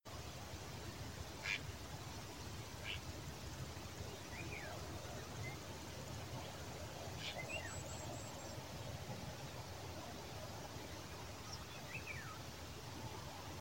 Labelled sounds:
Purple Heron (Ardea purpurea)
- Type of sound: flight call
- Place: Oprisavci, Općina Oprisavci, Brodsko-posavska županija, Croatia
- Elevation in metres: 80
- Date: 2021-07-25 08:30